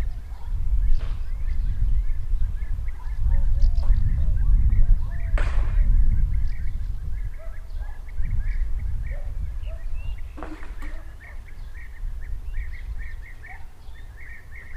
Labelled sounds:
European Bee-eater (Merops apiaster)
- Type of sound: flight call